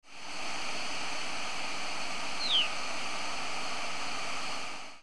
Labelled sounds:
Bicknell's Thrush (Catharus bicknelli)
- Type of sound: nocturnal flight call
- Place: 296 Bald Hill Rd Spencer, NY, United States
- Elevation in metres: 550
- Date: 2011-05-29